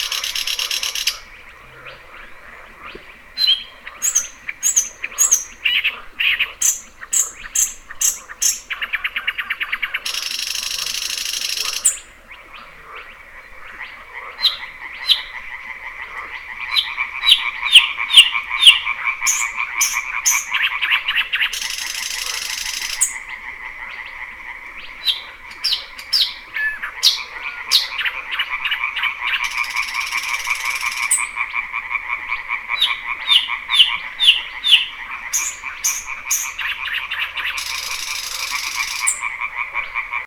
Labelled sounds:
Thrush Nightingale (Luscinia luscinia)